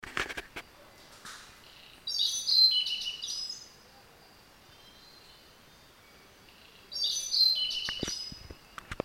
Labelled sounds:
Black-headed Nightingale-Thrush (Catharus mexicanus)
- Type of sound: song
- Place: Parque Nacional La Muralla, Olancho, Honduras
- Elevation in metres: 900
- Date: 2015-08-08 15:30